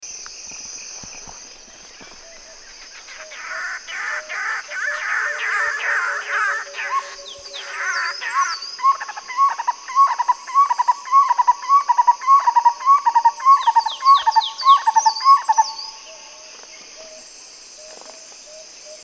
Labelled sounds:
Black-collared Barbet (Lybius torquatus)
- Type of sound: song
- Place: Dzalamyama - s of lodge nr dambo, Central Region, Malawi
- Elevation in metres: 1200
- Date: 2015-12-14 07:07
- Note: Presumably the same bird as on XC366605. A long gap (90+sec) between song phrases. Could not be sure if Turdoides jardineii is calling before the song of the barbet, or more likely, this is the pair of barbets calling to each other